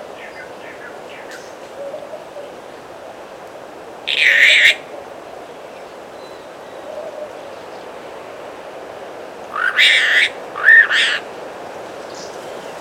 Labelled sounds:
Retz's Helmetshrike (Prionops retzii)
- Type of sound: song